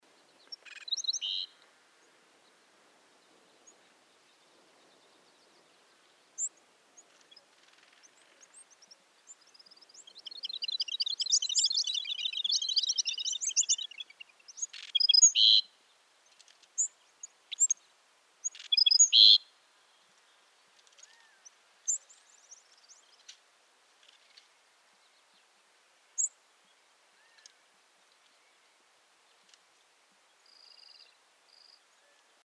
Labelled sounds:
Black-throated Sparrow (Amphispiza bilineata)
- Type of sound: interaction calls, song
- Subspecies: deserticola
- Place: San Simon Cienega, Cochise County, Arizona, United States
- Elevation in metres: 1100
- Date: 2015-05-23 07:53
- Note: the high twitter series was from three adult birds in a small mesquite, one of them probably the bird just recorded singing, but there was no behavior to suggest what was going on